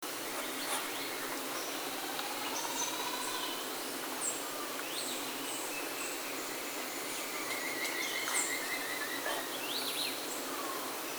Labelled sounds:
Dusky-capped Greenlet (Pachysylvia hypoxantha)
- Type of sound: song
- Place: Purus River, Boca do Acre, State of Amazonas, Brazil
- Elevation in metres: 150
- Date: 2016-05-24 06:00